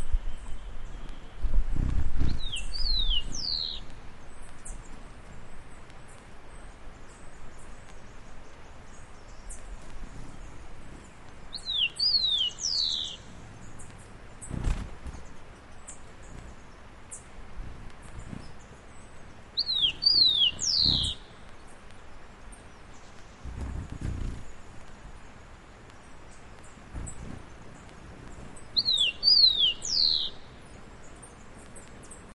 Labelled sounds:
Rufous-collared Sparrow (Zonotrichia capensis)
- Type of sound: song